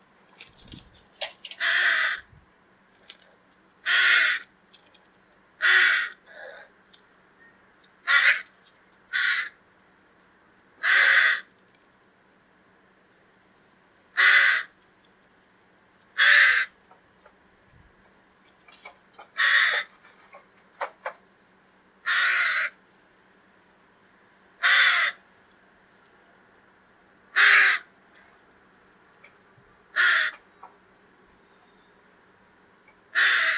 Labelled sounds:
Hooded Crow (Corvus cornix)
- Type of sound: begging call
- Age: juvenile
- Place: Berlin-Kreuzberg, Germany
- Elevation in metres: 40
- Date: 2022-08-01 08:12
- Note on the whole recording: Begging calls of juvenile Hooded crow (Corvus cornix). Urban enviroment with maple, poplar, basswood and plane trees, and also some bushes and lawns. Feeding place covered with gravel. 19°C, light wind, humid, overcast. WS853. Gain: 7 dB; NR: -6 dB; LPF: No; HPF: No. Bird ID verified by automatic wildlife camera